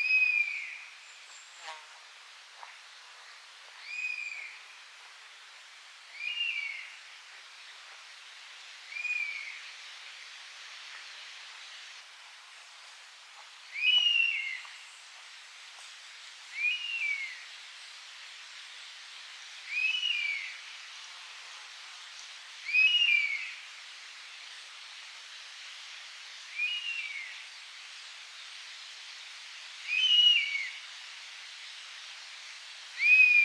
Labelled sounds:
European Honey Buzzard (Pernis apivorus)
- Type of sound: flight call